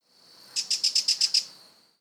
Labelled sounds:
Sardinian Warbler (Curruca melanocephala)
- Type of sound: call
- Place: Yumurtalık Lagünleri Milli Parkı (Halep çamı ormanı), Adana, Turkey
- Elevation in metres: 0
- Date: 2020-12-13 16:20